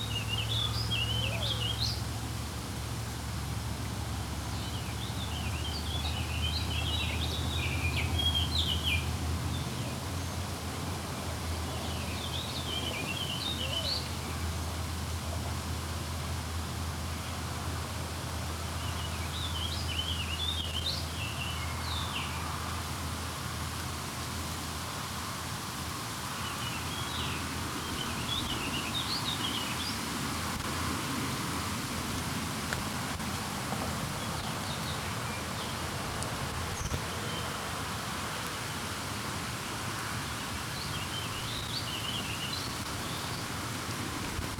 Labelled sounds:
Warbling Vireo (Vireo gilvus)
- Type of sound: song